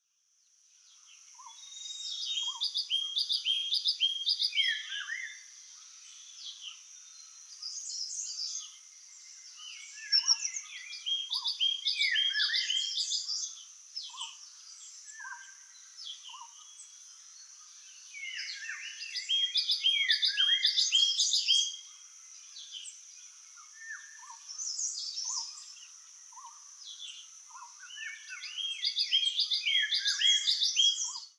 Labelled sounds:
Yellow-cheeked Tit (Machlolophus spilonotus)
- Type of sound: song
- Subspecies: rex
- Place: Yot Nam Mo-Tor Sip, forest east of Ban Namngart, Xiangkhouang, Laos
- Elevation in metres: 1700
- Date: 2023-02-13 08:45